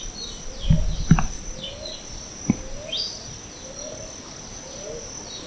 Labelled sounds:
Tanna Fruit Dove (Ptilinopus tannensis)
- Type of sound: call
- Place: Nusemetu conservation area, Vanuatu
- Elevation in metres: 240
- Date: 2020-09-20 09:30